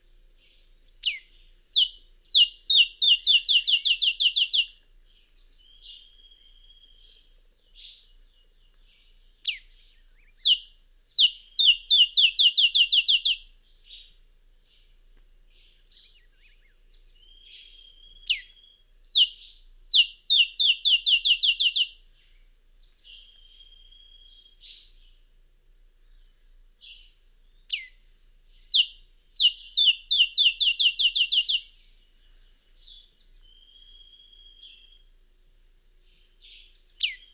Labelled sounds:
Olive Sparrow (Arremonops rufivirgatus)
- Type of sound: song
- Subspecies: rhyptothorax
- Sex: male
- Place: Chiquilá, Lázaro Cárdenas Municipality, Quintana Roo, Mexico
- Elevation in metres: 0
- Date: 2018-08-04 08:30